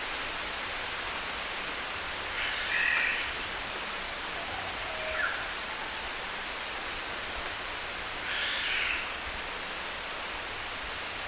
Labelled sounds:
Black-fronted Flowerpecker (Dicaeum igniferum)
- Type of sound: call, song
- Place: Apui, Alor, Indonesia
- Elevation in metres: 1100
- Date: 2014-10-10 11:30